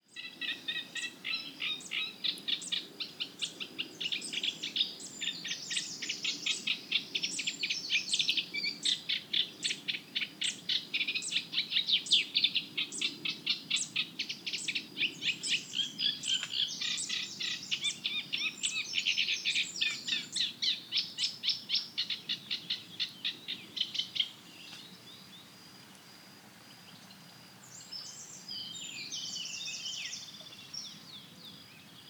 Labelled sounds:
Eurasian Reed Warbler (Acrocephalus scirpaceus)
- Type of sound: song
- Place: Ribeira da Assêca - Ponte São Domingos, Tavira, Faro, Portugal
- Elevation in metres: 10
- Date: 2022-05-08 08:34